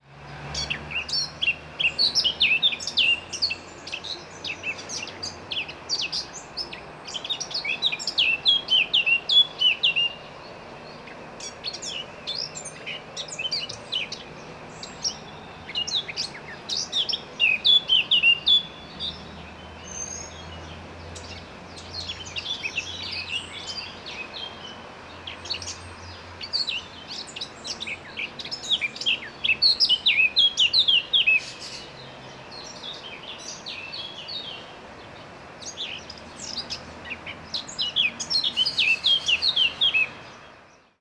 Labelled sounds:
Eurasian Blackcap (Sylvia atricapilla)
- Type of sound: song
- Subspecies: gularis
- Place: São José (near Ponta Delgada), Ponta Delgada, Azores, Portugal
- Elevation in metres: 40
- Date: 2015-07-01 10:00
- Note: In a city park. Same individual as XC255788